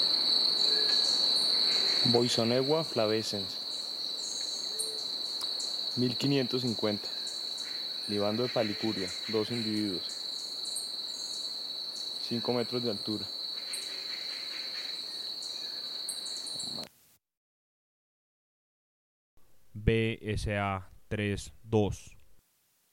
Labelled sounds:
Buff-tailed Coronet (Boissonneaua flavescens)